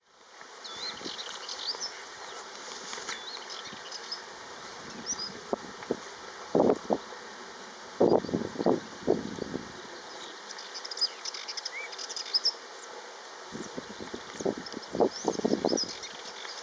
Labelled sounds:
Sardinian Warbler (Curruca melanocephala)
- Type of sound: song
- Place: La Capelière, Camargue, France
- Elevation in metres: 0
- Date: 2017-04-08 14:23